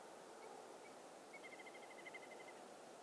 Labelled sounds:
Little Grebe (Tachybaptus ruficollis)
- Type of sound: nocturnal flight call
- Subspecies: ruficollis
- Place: IJsselstein, IJsselstein, Utrecht, Netherlands
- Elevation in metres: 0
- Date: 2020-04-08 02:06